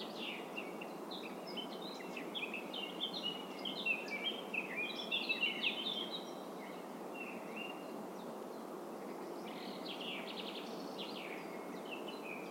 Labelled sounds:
Eurasian Blackcap (Sylvia atricapilla)
- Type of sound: song